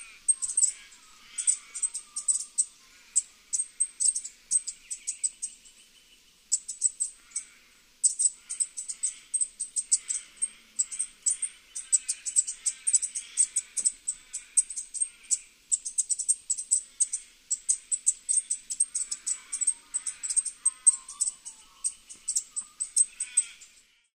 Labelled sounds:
Striated Thornbill (Acanthiza lineata)
- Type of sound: call